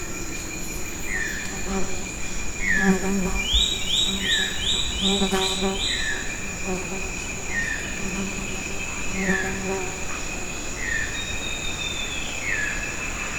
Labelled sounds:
Grey-bellied Hawk (Accipiter poliogaster)
- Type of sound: song
- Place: CICRA, PE, Peru
- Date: 2007-12-05 06:00
- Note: Habitat: Terra firme. Weather: Cool, windy, thundery. Perch height: 1m. Distance to observer: 5m. Id-ed by: Voice. Sex of main vocalizer: F. Number vocalizing: 1